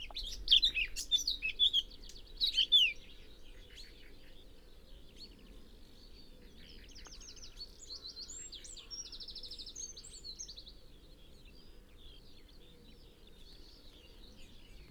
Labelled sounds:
Eurasian Blackcap (Sylvia atricapilla)
- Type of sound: song
- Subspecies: atricapilla
- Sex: male
- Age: adult
- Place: Ryedale District (near Helperthorpe), North Yorkshire, England, United Kingdom
- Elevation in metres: 80
- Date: 2022-05-06 06:22